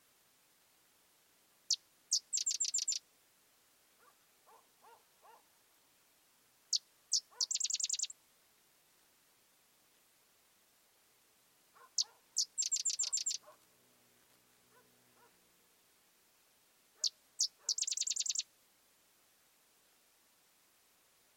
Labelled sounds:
Sedge Wren (Cistothorus stellaris)
- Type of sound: song